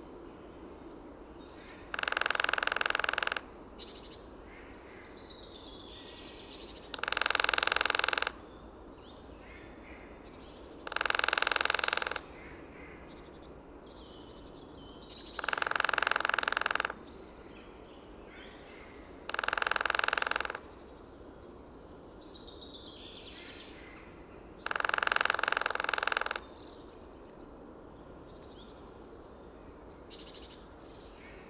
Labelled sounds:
Lesser Spotted Woodpecker (Dryobates minor)